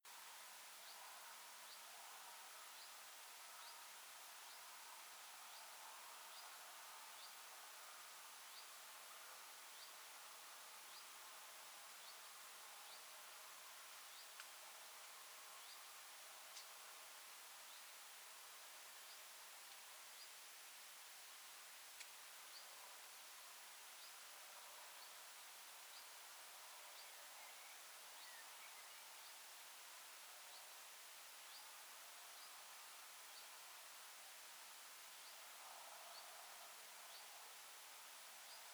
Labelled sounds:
Common Chiffchaff (Phylloscopus collybita)
- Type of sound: alarm call
- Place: Beaucamps-Ligny, Nord, Hauts-de-France, France
- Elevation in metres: 40
- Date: 2020-04-04 04:00